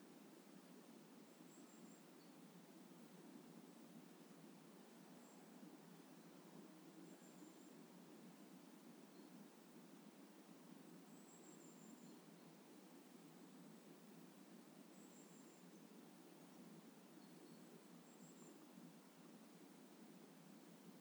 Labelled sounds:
Goldcrest (Regulus regulus)
- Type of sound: call